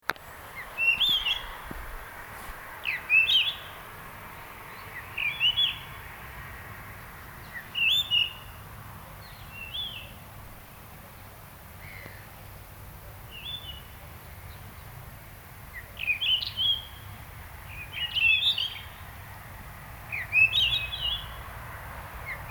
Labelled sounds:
Cape Robin-Chat (Cossypha caffra)
- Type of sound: song
- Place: Langebaan, Western Cape, South Africa
- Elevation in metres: 30
- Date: 2018-03-09 06:30